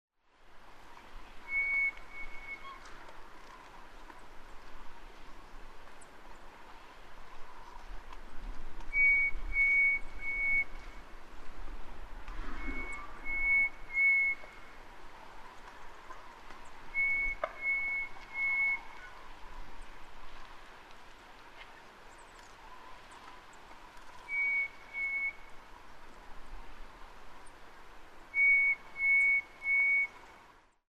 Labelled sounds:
Little Grassbird (Poodytes gramineus)
- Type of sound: song
- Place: Western Treatment Plant, Victoria, Australia
- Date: 2023-10-12 12:00